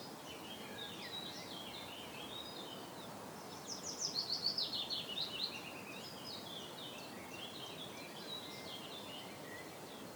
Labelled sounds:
Willow Warbler (Phylloscopus trochilus)
- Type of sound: song